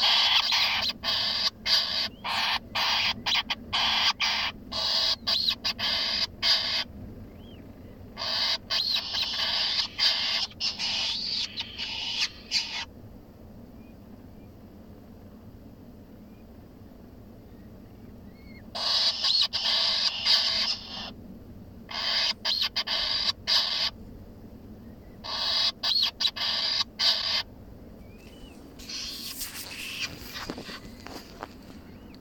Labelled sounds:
Wedge-rumped Storm Petrel (Hydrobates tethys)